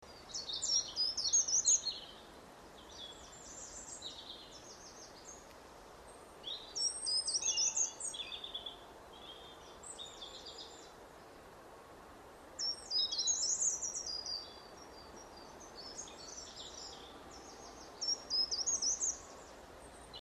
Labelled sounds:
Short-toed Treecreeper (Certhia brachydactyla)
- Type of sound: song
- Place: Praia Fluvial de Adaufe, Braga, Portugal
- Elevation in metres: 30
- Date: 2019-03-21 10:20